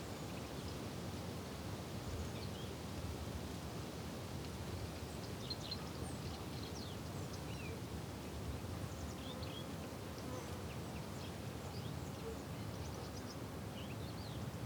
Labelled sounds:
Common Redstart (Phoenicurus phoenicurus)
- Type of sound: song